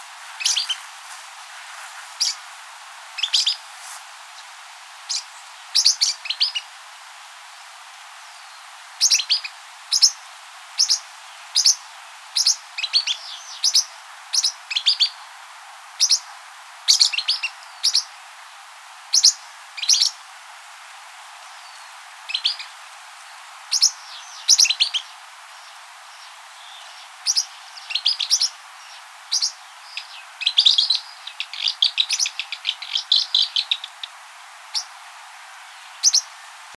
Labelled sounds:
Pacific Parrotlet (Forpus coelestis)
- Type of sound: call